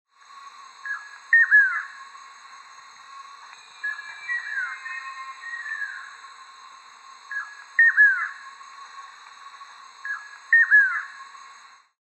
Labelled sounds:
Malaysian Eared Nightjar (Lyncornis temminckii)
- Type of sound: song
- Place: Tahan river trail. Taman Negara, Pahang, Malaysia
- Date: 2014-06-03 19:30